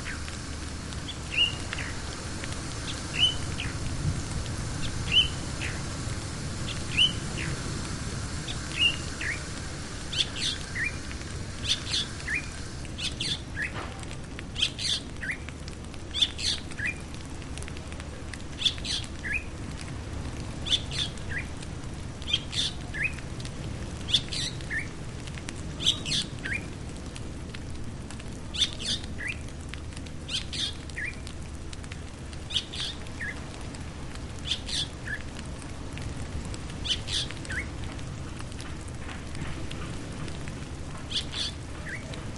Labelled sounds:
San Cristobal Mockingbird (Mimus melanotis)
- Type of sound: song